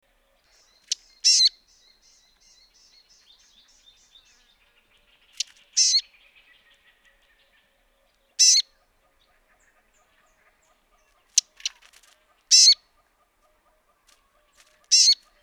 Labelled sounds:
Collared Sunbird (Hedydipna collaris)
- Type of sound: call
- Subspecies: djamdjamensis
- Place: Sof Omar, Ethiopia
- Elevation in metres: 1200
- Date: 2015-01-01 08:35
- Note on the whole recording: calls from a female bird responding to playback of Pearl-spotted Owlet, at the bottom of a small canyon with dense thornscrub